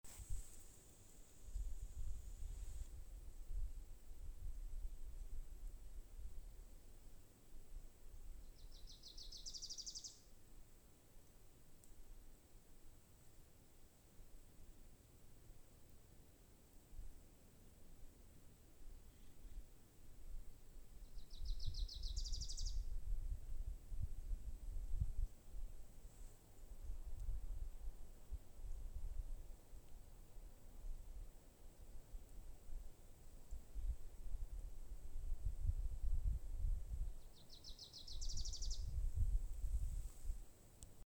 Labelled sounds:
Grace's Warbler (Setophaga graciae)
- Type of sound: song
- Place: Mount Ord, Maricopa County, Arizona, United States
- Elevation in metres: 1700
- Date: 2018-04-13 09:30
- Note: 3 songs from singing male